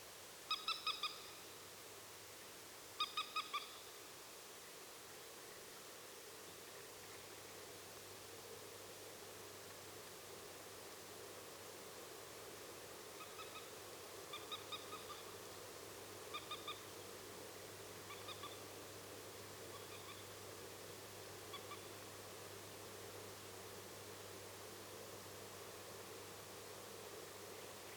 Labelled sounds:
Common Moorhen (Gallinula chloropus)